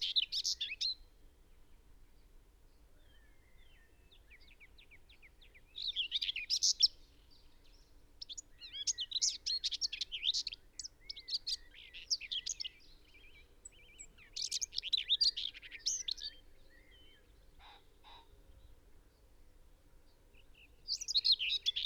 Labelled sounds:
Common Whitethroat (Curruca communis)
- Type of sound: song